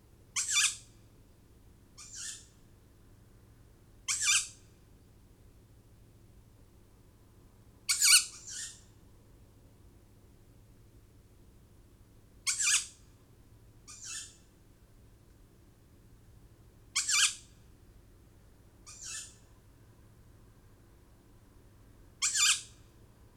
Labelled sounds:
Tawny Owl (Strix aluco)
- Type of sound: begging call